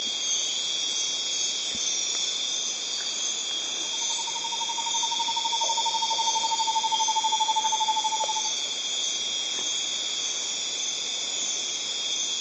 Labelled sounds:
Foothill Screech Owl (Megascops roraimae)
- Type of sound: song
- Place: Roura, Crique Saint-Georges, French Guiana
- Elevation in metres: 10
- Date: 2019-02-03 21:00